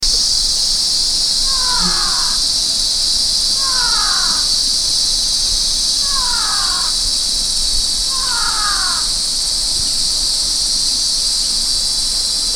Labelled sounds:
Sickle-billed Vanga (Falculea palliata)
- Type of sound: call
- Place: Antanatsimanaja, Antsiranana Rural, Antsiranana Province, Madagascar
- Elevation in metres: 120
- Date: 2020-12-10 11:00
- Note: and thousands of cicadas